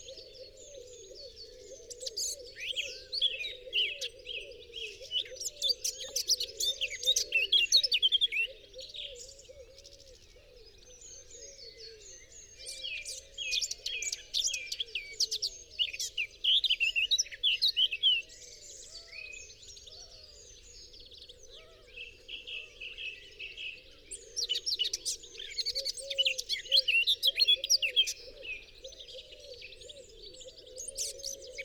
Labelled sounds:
Eurasian Blackcap (Sylvia atricapilla)
- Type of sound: song